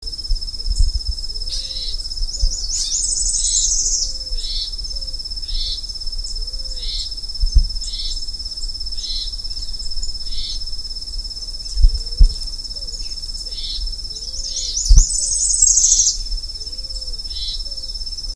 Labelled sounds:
Tropical Parula (Setophaga pitiayumi)
- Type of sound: song
- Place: Caratuva, Parque Nacional das Araucárias, Ponte Serrada, Santa Catarina, Brazil
- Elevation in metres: 900
- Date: 2008-10-25